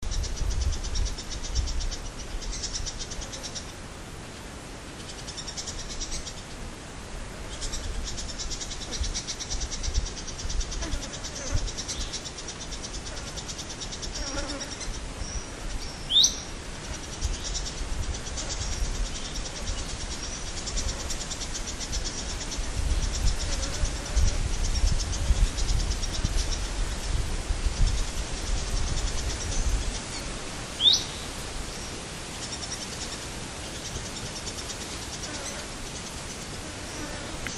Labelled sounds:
Micronesian Myzomela (Myzomela rubratra)
- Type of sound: call
- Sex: male
- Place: Alamagan, Micronesia
- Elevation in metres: 25
- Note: agitation call of male